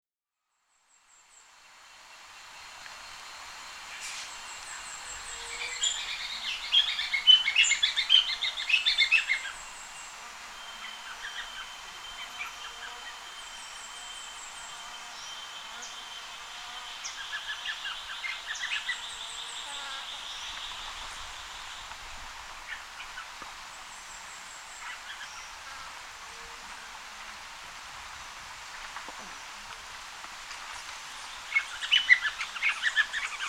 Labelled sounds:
Panamanian Flycatcher (Myiarchus panamensis)
- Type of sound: call
- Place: RNA El Paujil, Santander, Colombia
- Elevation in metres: 310
- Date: 2011-02-03 11:00